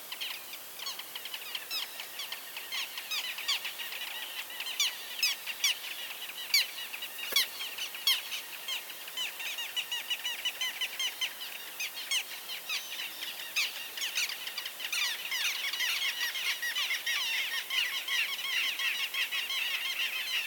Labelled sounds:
Little Gull (Hydrocoloeus minutus)